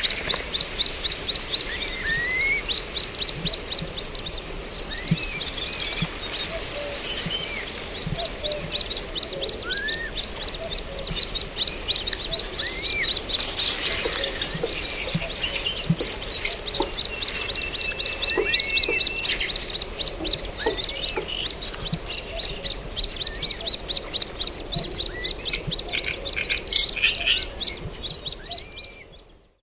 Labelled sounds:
Little Grebe (Tachybaptus ruficollis)
- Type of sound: begging call